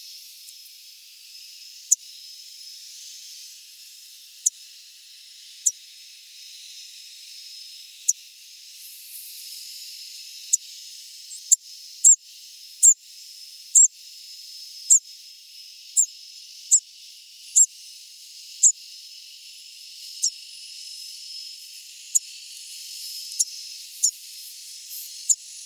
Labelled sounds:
White-crowned Sparrow (Zonotrichia leucophrys)
- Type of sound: begging call
- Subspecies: pugetensis
- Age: juvenile
- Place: Rainbow Park (near Victoria), Capital, British Columbia, Canada
- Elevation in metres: 0
- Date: 2019-07-08 08:30
- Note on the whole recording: Begging calls from single juvenile. I have been watching the nest: this juvenile left the nest about 8 days ago. It lacks flight feathers and spends most of the time hiding under dense shrubs. At the beginning of the recording, the juvenile calls occasionally while the adult feeds on the open grass 5 to 10 meters away. Toward the last portion of the recording, the adult returns to the juvenile, at which point the juvenile calls continuously, the adult opens its mouth, and juvenile feeds. Afterwards, the adult departs and the begging calls cease. I used a moderate high pass filter at 4000 Hz to reduce noise from three floatplanes